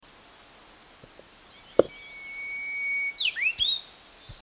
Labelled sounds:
Brown-flanked Bush Warbler (Horornis fortipes)
- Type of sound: song
- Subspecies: robustipes
- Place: Yushan National Park, Taiwan
- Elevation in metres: 50
- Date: 2008-03-15